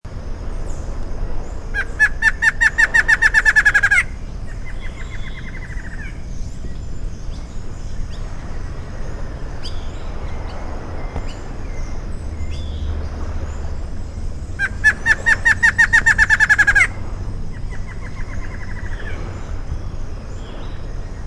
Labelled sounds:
Chestnut-backed Antshrike (Thamnophilus palliatus)
- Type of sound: song
- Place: Praia de Tanguá-Angra dos Reis, Brazil
- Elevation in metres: 30
- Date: 2005-10-25 11:00